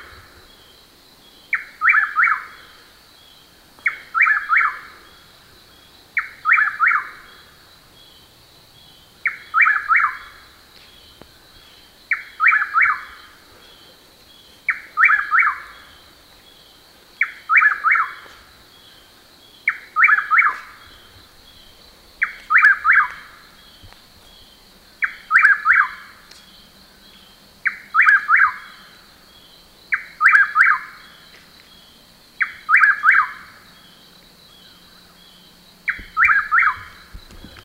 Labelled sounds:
Chuck-will's-widow (Antrostomus carolinensis)
- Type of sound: song